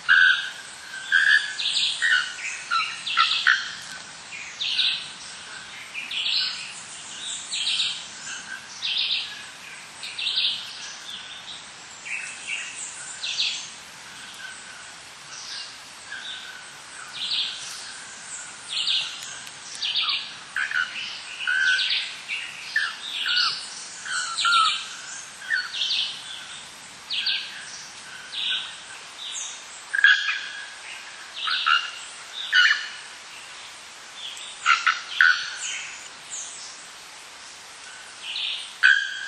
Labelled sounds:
Bare-throated Bellbird (Procnias nudicollis)